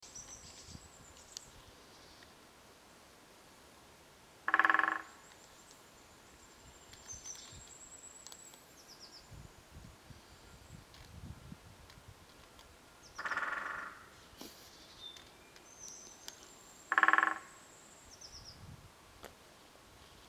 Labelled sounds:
Great Spotted Woodpecker (Dendrocopos major)
- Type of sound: drumming
- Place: El Vallès Oriental (near Santa Maria de Martorelles), Barcelona, Catalunya, Spain
- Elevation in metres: 260
- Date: 2016-04-20 11:00